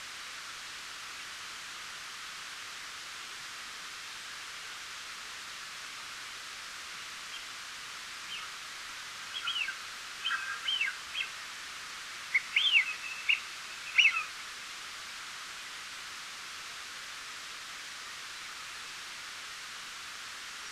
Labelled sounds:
Eurasian Oystercatcher (Haematopus ostralegus)
- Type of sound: flight call
- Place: Summer Lane (near Wirksworth), Derbyshire, England, United Kingdom
- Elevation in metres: 140
- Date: 2018-12-13 01:00